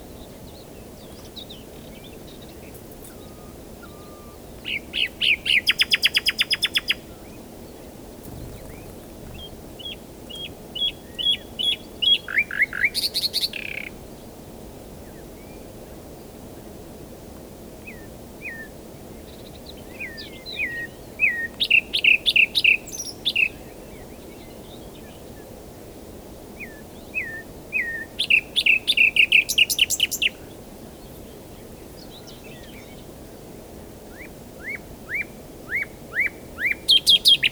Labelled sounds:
Common Nightingale (Luscinia megarhynchos)
- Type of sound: song